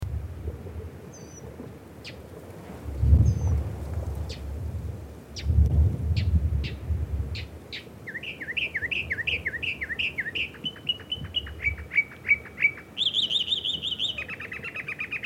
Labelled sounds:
Northern Mockingbird (Mimus polyglottos)
- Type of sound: song
- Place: Carrizo Canyon, Baca County, Colorado, United States
- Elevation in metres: 1500
- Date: 2013-05-25 16:30
- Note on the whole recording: Some rather unpleasant handling noise and strong wind. Noise under 80 Hz filtered out. Habitat is semi-arid grassland and pinyon-juniper woodland